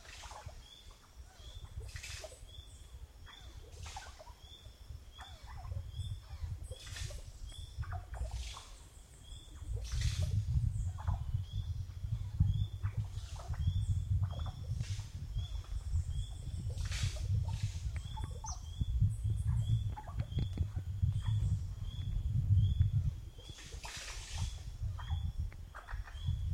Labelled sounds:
Chestnut-headed Oropendola (Psarocolius wagleri)
- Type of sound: call